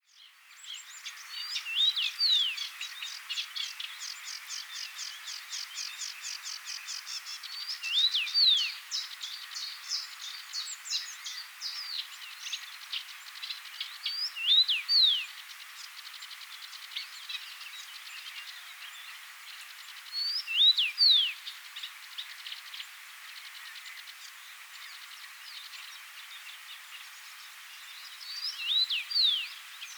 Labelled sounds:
Common Rosefinch (Carpodacus erythrinus)
- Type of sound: song
- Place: Gmina Pszczyna, Pszczyna County, Silesian Voivodeship, Poland
- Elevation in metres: 240
- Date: 2019-07-05 08:25